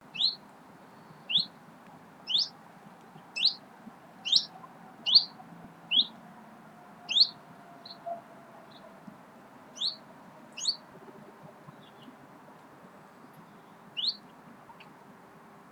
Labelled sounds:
Common Chiffchaff (Phylloscopus collybita)
- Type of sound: call
- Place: Berlin, Berlin, Germany
- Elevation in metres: 40
- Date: 2017-10-03 10:30